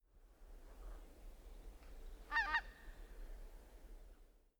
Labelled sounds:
Greater White-fronted Goose (Anser albifrons)
- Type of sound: flight call
- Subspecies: albifrons
- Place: Vetepere, Järva Parish, Järva maakond, Estonia
- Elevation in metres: 80
- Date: 2019-03-28 07:30